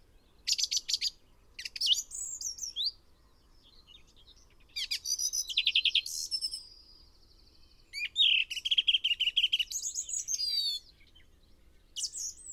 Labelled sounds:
Song Thrush (Turdus philomelos)
- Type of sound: song